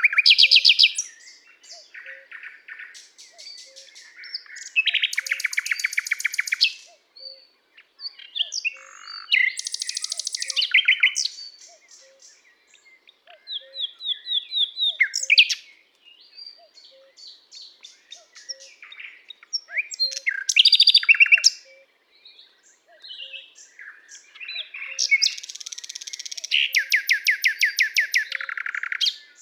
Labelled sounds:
Common Nightingale (Luscinia megarhynchos)
- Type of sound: song